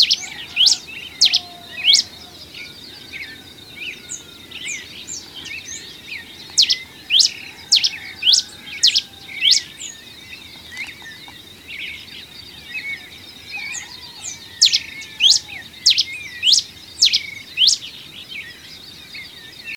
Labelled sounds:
Red Pileated Finch (Coryphospingus cucullatus)
- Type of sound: song